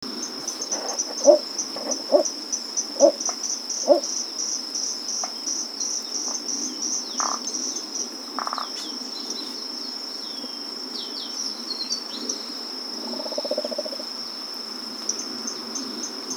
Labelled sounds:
Stripe-backed Bittern (Ixobrychus involucris)
- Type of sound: call, song
- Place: Montanha, Espírito Santo, Brazil
- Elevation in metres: 190
- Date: 2020-11-23 06:30
- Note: FCF 02935